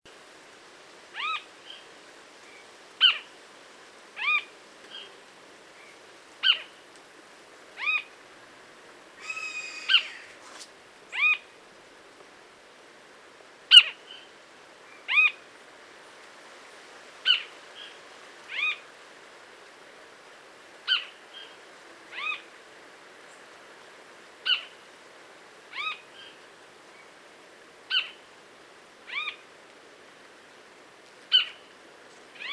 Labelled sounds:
Plain-crowned Spinetail (Synallaxis gujanensis)
- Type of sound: song
- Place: Cristalino Jungle Lodge, MT, Brazil
- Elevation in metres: 260
- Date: 2003-11-29 10:44
- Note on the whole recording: secondary growth with bushes on either side of track